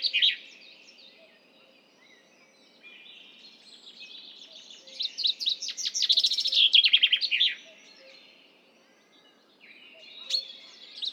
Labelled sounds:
Common Chaffinch (Fringilla coelebs)
- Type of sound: song